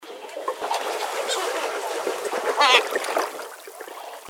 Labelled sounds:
Black Petrel (Procellaria parkinsoni)
- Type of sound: call
- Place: Hauraki Gulf, Auckland, New Zealand
- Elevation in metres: -50
- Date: 2015-11-26 10:30
- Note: Natural vocalizations from a bird that was squabbling with several Puffinus carneipes for chum that was behind boat. Wave noise